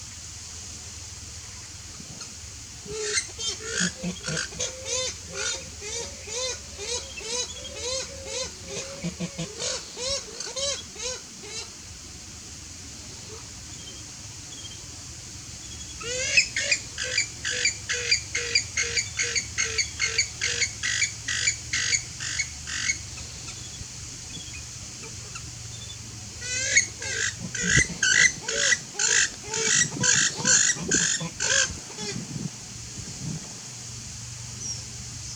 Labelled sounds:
Western Swamphen (Porphyrio porphyrio)
- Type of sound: call
- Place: Marjal dels Moros (Sagunt), Valencia, Comunidad Valenciana, Spain
- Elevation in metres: 0
- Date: 2020-10-18 18:30
- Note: Zonas de aguas someras con carrizos y eneas